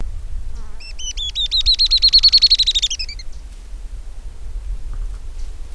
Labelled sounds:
Itatiaia Spinetail (Asthenes moreirae)
- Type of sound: song
- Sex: male
- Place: Itatiaia National Park - Agulhas Negras road, Brazil
- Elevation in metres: 2100